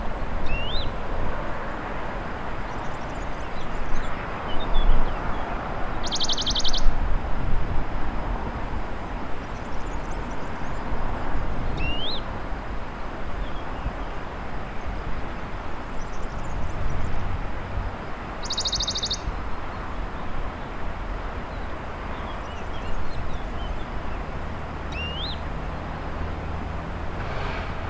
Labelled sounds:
Western Bonelli's Warbler (Phylloscopus bonelli)
- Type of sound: song
- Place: Alto Gállego (near Biescas), Huesca, Aragón, Spain
- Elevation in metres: 1000
- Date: 2021-06-07 13:00